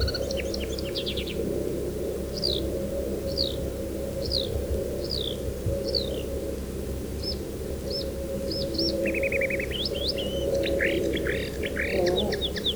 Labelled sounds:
Marsh Warbler (Acrocephalus palustris)